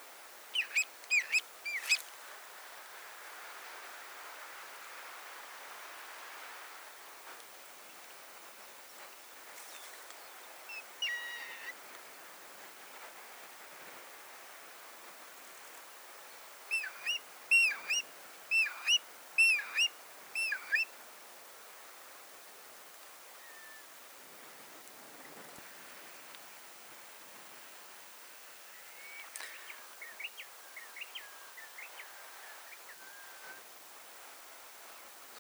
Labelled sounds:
Bristle-thighed Curlew (Numenius tahitiensis)